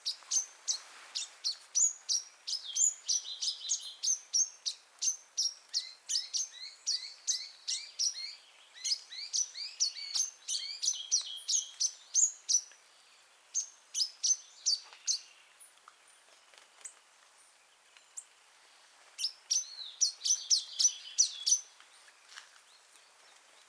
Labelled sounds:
Plushcap (Catamblyrhynchus diadema)
- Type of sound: song